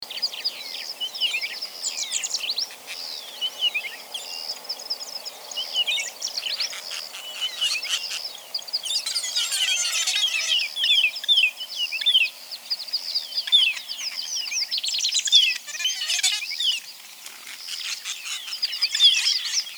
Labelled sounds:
Lesser Masked Weaver (Ploceus intermedius)
- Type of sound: call, song
- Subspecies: intermedius
- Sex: male
- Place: Road past Engikaret, Monduli, Arusha Region, Tanzania
- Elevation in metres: 1400
- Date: 2017-11-12 07:54